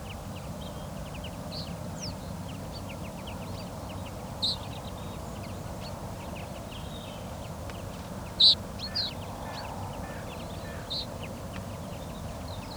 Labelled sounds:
Common Reed Bunting (Emberiza schoeniclus)
- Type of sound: flight call
- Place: Genêts, Manche, Normandie, France
- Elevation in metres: 10
- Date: 2021-11-16 10:30